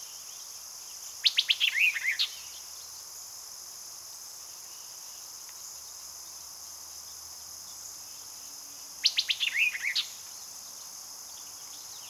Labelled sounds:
White-eyed Vireo (Vireo griseus)
- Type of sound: song